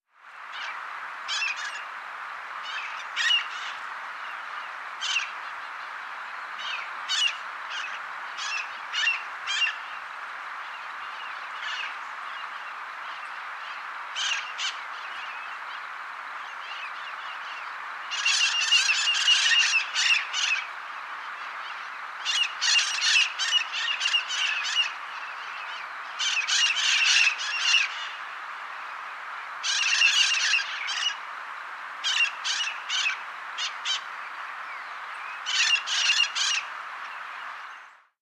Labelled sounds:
Mitred Parakeet (Psittacara mitratus)
- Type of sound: call
- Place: Pedro Ruiz area, Amazonas, Peru
- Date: 2008-01-06 08:00
- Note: ID certainty 100%. (Archiv. tape 527 side A track 10 seq. A)